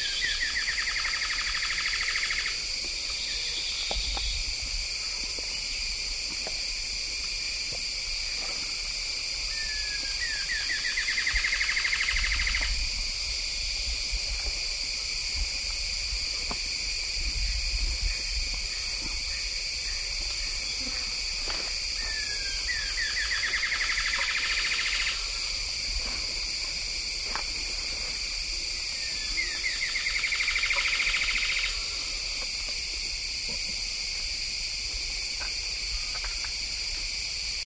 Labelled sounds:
Common Paradise Kingfisher (Tanysiptera galatea)
- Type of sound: song